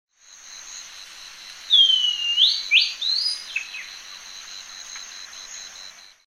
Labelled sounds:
Russet-winged Schiffornis (Schiffornis stenorhyncha)
- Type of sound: song
- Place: San Juan de Colon, Tachira, Venezuela
- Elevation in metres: 200
- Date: 1996-12-21 06:00
- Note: ID certainty 100%. (Archiv. tape 49 side B track 15 seq. C)